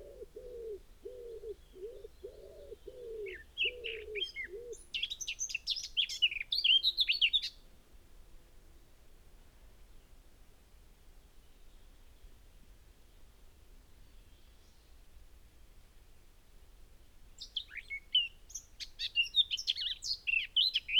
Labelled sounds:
Eurasian Blackcap (Sylvia atricapilla)
- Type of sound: song